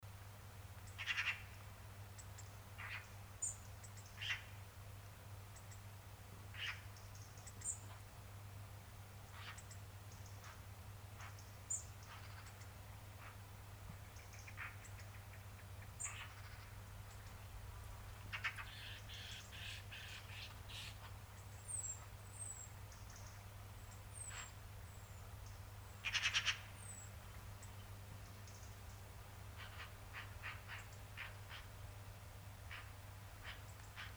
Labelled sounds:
Eurasian Magpie (Pica pica)
- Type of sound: call
- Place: río jándula, sierra de andújar, jaén, andalucía, Spain
- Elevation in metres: 240
- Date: 2017-11-23
- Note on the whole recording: El hábitat consiste en bosque mixto de pinos y encinas con matorral mediterráneo a la orilla de un río caudaloso